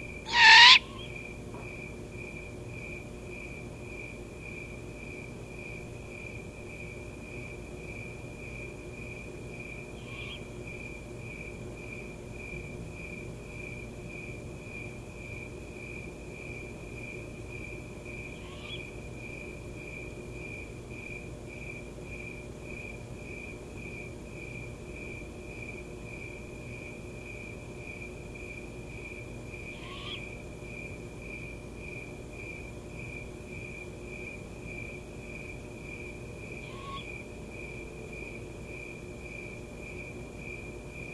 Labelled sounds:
Great Horned Owl (Bubo virginianus)
- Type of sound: begging call